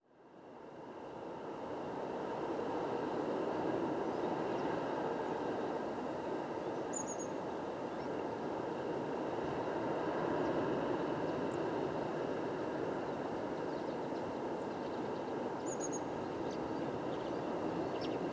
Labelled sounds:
Long-tailed Tit (Aegithalos caudatus)
- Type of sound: call, flight call
- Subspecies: caudatus
- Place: Landsort, Nynäshamn Municipality, Stockholms län, Sweden
- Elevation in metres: 10
- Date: 2023-10-22 10:30
- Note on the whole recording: Calls from passage migrants